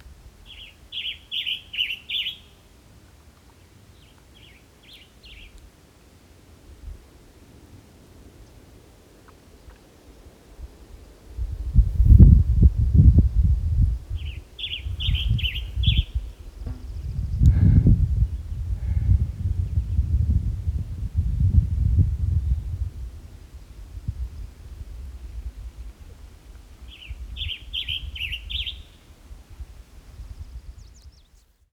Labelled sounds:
Western Tanager (Piranga ludoviciana)
- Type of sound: song